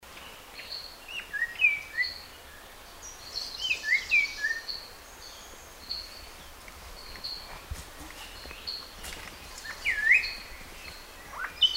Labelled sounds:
Lesser Vasa Parrot (Coracopsis nigra)
- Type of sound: song
- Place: Mantadia National Park, Moramanga, Toamasina, Madagascar
- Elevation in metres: 950
- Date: 2013-11-17 10:30